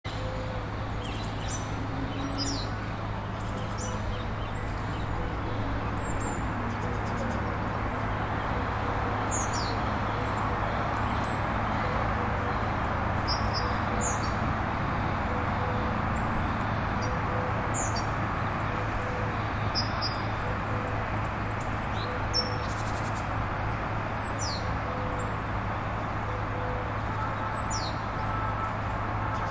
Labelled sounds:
Great Tit (Parus major)
- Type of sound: call
- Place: parque de maría luisa, sevilla, andalucía, Spain
- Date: 2014-12-02